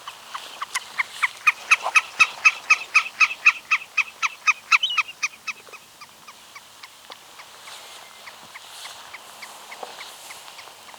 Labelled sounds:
Common Snipe (Gallinago gallinago)
- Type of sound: display, song
- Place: Flatey Island, Iceland
- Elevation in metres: 0
- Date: 2018-07-17 10:00